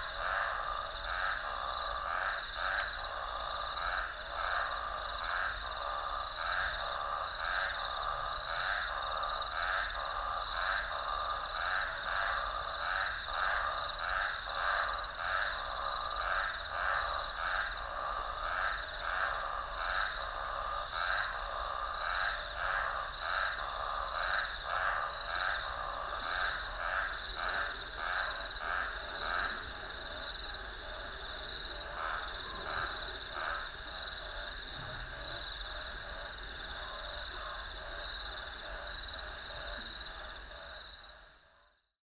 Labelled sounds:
Garman's Toad (Sclerophrys garmani)
- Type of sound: advertisement call